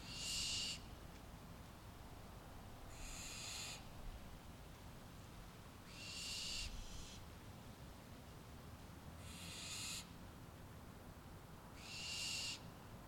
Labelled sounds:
Western Barn Owl (Tyto alba)
- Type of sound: begging call